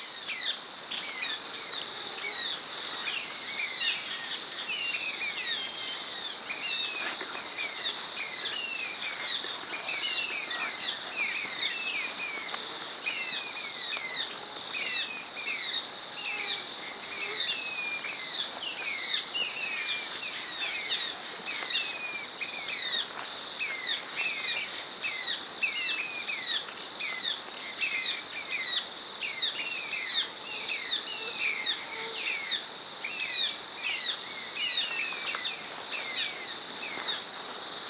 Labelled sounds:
Maranon Spinetail (Synallaxis maranonica)
- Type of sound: call
- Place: Tamborapa, Cajamarca, Peru
- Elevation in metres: 500
- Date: 2013-08-04 08:00
- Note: Low inside dry forest. 3 birds